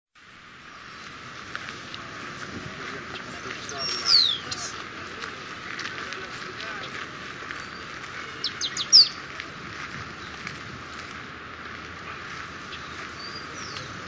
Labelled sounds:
Yellow-winged Blackbird (Agelasticus thilius)
- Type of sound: song
- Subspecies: petersii
- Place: Reserva Ecológica Costanera Sur, Buenos Aires, Argentina
- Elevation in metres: 0